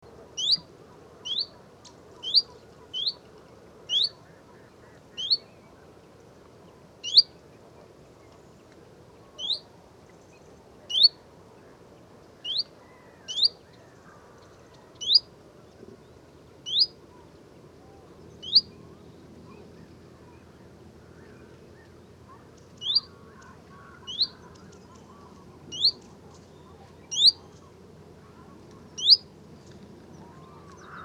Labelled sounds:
Common Chiffchaff (Phylloscopus collybita)
- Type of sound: call
- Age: adult
- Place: Arles, Bouches-du-Rhône, Provence-Alpes-Côte d'Azur, France
- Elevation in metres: 0
- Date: 2020-01-03 09:30
- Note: Winter call